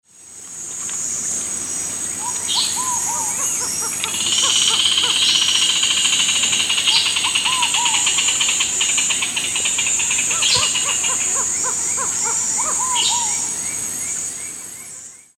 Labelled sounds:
Squirrel Cuckoo (Piaya cayana)
- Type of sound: call, rattled call
- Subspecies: nigricrissa
- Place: Esmeraldas: Humedal de Yalare, Ecuador
- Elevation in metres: 20
- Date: 2002-02-16 11:08